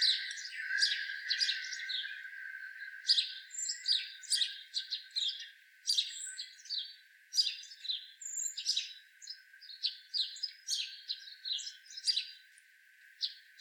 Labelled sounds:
Eurasian Tree Sparrow (Passer montanus)
- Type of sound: song